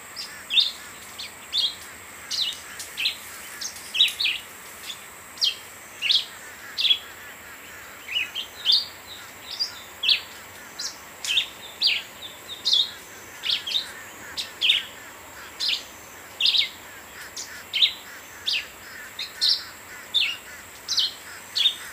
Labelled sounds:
Yellow-green Vireo (Vireo flavoviridis)
- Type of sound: song